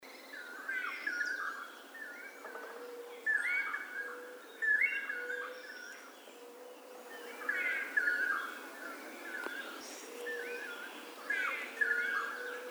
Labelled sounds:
Lance-tailed Manakin (Chiroxiphia lanceolata)
- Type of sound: song
- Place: Venezuela Hato Pinero, Laguna Grande, Cojedes, Venezuela
- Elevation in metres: 80
- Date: 2008-01-28 07:30